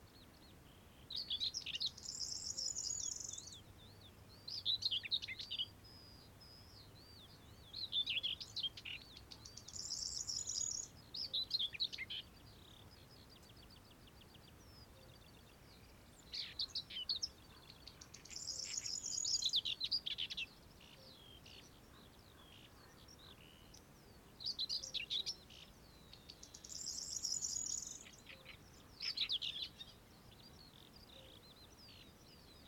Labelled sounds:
Common Whitethroat (Curruca communis)
- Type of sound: song